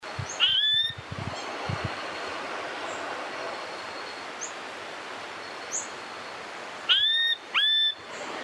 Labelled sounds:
Helmeted Manakin (Antilophia galeata)
- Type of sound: call
- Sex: female
- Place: Patrocínio, Minas Gerais State, Brazil
- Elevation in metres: 950
- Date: 2011-11-16 08:00